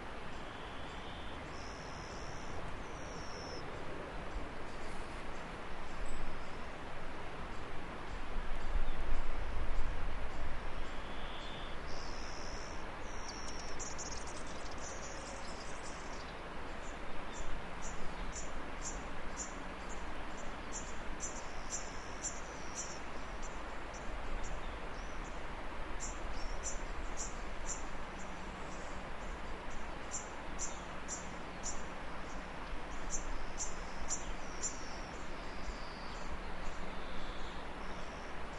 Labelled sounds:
Plain-colored Seedeater (Catamenia inornata)
- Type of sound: song